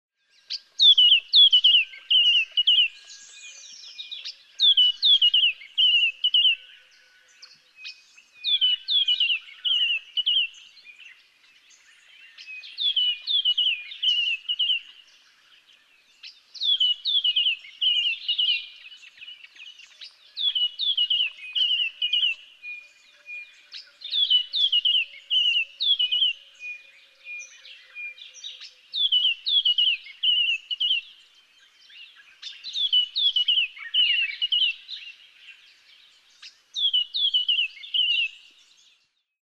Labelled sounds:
White-browed Scrub Robin (Cercotrichas leucophrys)
- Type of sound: song
- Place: Mutinondo Wilderness area, Northern Province, Zambia
- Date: 2016-09-13 06:30